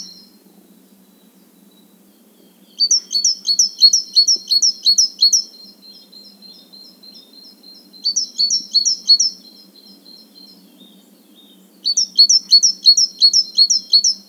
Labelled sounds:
Great Tit (Parus major)
- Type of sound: song